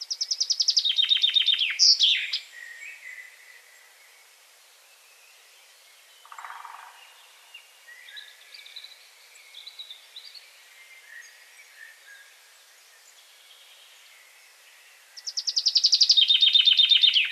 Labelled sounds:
Common Chaffinch (Fringilla coelebs)
- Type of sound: song